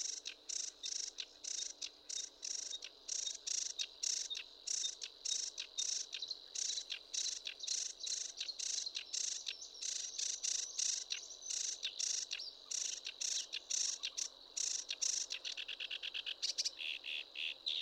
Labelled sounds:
Sedge Warbler (Acrocephalus schoenobaenus)